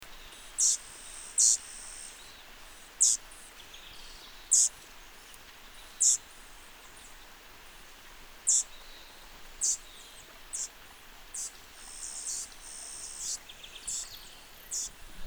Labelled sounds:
Yellow-browed Sparrow (Ammodramus aurifrons)
- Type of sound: begging call
- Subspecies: aurifrons
- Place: Wildsumaco, 5km NW Guagua Sumaco, Napo, Ecuador
- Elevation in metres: 1300
- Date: 2011-01-27 12:00